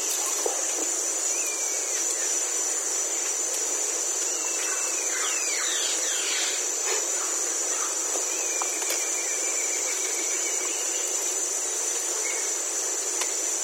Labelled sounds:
Harlequin Antbird (Rhegmatorhina berlepschi)
- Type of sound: song
- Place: PN da Amazônia, PA, Brazil
- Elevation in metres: 90
- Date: 2010-10-01 12:14